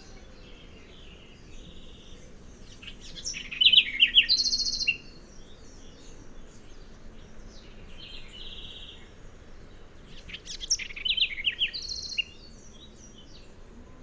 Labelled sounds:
House Wren (Troglodytes aedon)